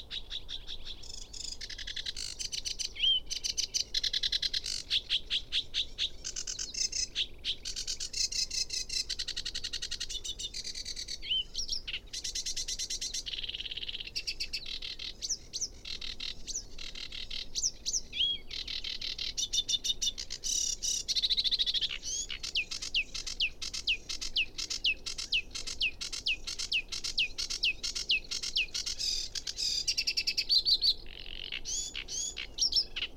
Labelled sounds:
Sedge Warbler (Acrocephalus schoenobaenus)
- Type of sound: song